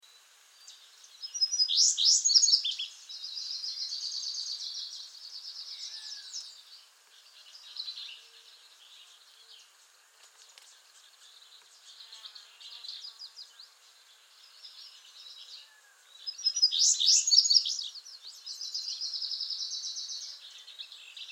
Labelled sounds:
Indigo Bunting (Passerina cyanea)
- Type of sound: song
- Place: San Bernardino National Wildlife Refuge, Cochise County, Arizona, United States
- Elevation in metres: 1100
- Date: 2019-05-28 09:01